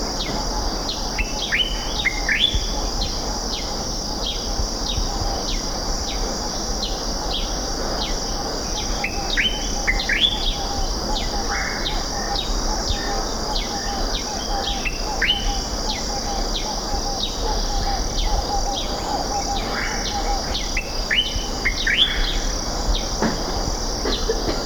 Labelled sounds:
Common Bulbul (Pycnonotus barbatus)
- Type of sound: song